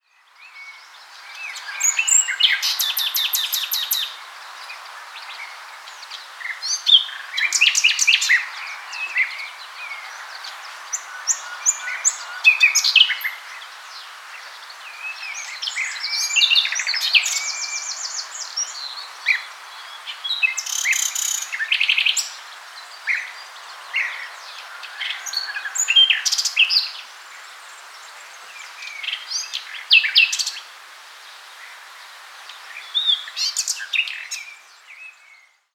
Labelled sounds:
Common Nightingale (Luscinia megarhynchos)
- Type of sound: song
- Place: La Peña, Andalucía, Spain
- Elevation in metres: 10
- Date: 2015-03-30 08:30